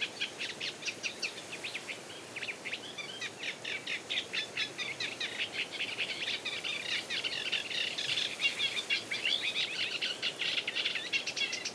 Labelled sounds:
Eurasian Reed Warbler (Acrocephalus scirpaceus)
- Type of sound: song